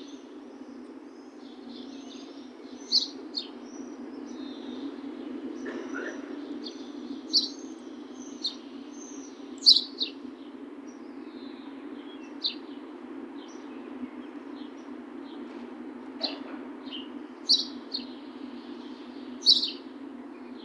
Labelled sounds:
House Sparrow (Passer domesticus)